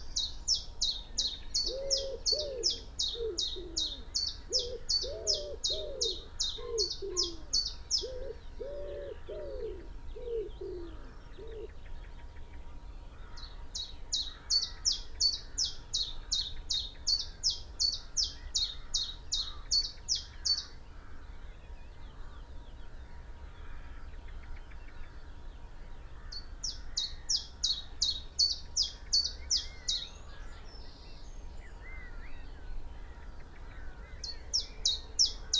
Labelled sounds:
Carrion Crow (Corvus corone)